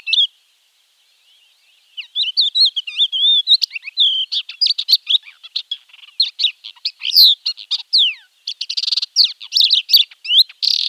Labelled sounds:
Thekla's Lark (Galerida theklae)